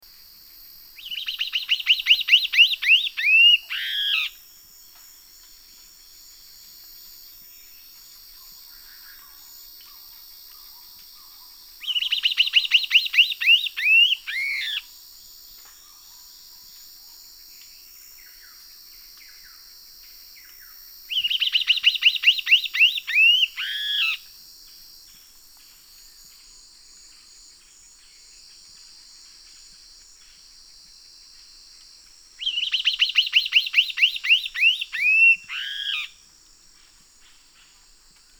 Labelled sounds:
Lunulated Antbird (Oneillornis lunulatus)
- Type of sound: song
- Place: Yasuní Research Station, Parque Nacional Yasuní, Orellana, Ecuador
- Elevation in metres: 250
- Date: 2011-01-08 12:10